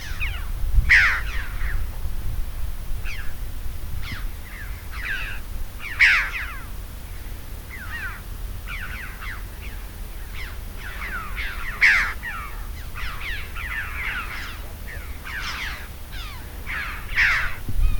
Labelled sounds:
Red-billed Chough (Pyrrhocorax pyrrhocorax)
- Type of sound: call
- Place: Caramanico Terme, Provincia di Pescara, Abruzzo, Italy
- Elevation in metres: 2100
- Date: 2021-08-20 11:25